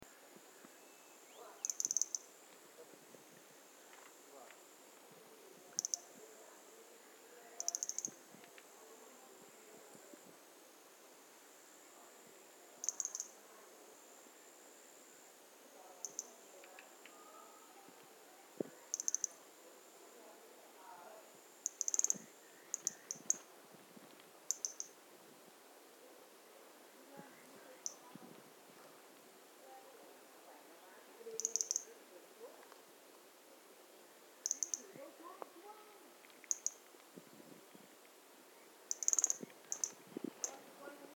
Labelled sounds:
Blue-fronted Redstart (Phoenicurus frontalis)
- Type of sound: call
- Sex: female
- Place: Sapa Botanical Gardens, Vietnam
- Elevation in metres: 1200
- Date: 2011-02-23 12:02
- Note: How similar to certain calls of Eurasian Robin, Erithacus rubecula!